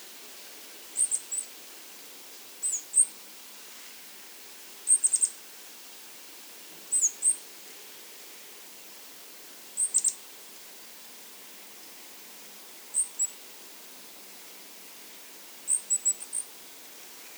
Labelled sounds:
Coal Tit (Periparus ater)